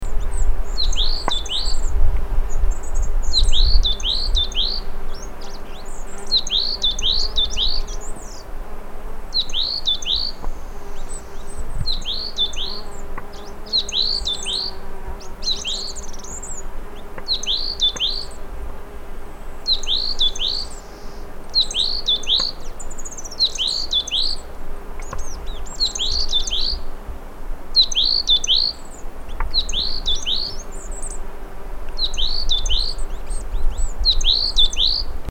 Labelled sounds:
Rufous-vented Tit (Periparus rubidiventris)
- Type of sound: song
- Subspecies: beavani
- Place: Ganggongling Pass, Jiuzhaigou-Songpan highway, Sichuan, China
- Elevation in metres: 3600
- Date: 2012-05-26 08:05